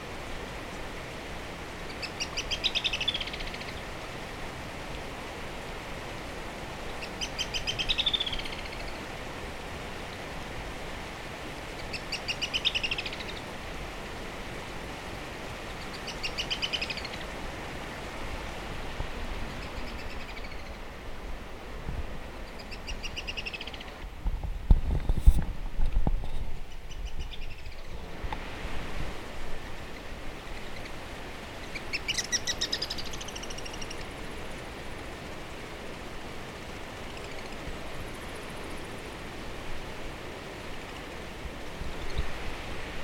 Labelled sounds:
Creamy-crested Spinetail (Cranioleuca albicapilla)
- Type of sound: song